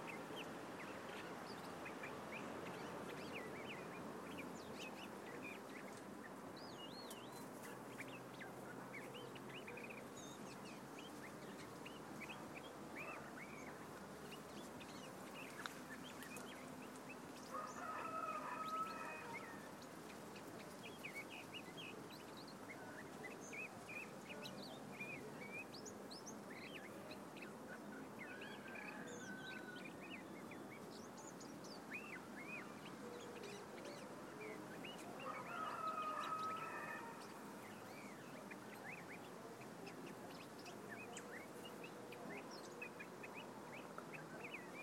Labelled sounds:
Curve-billed Thrasher (Toxostoma curvirostre)
- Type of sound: song